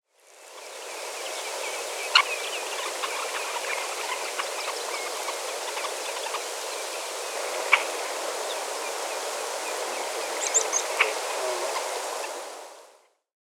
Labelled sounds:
Red-necked Phalarope (Phalaropus lobatus)
- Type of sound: call
- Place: Flatruet, Härjedalen, Jämtlands län, Sweden
- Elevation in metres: 950
- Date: 2022-06-01 20:30